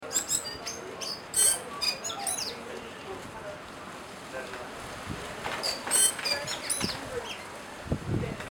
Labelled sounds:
Tui (Prosthemadera novaeseelandiae)
- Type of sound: call
- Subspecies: novaeseelandiae
- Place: Tiritiri Matangi island, Auckland, New Zealand
- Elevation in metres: -40
- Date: 2012-11-19 15:00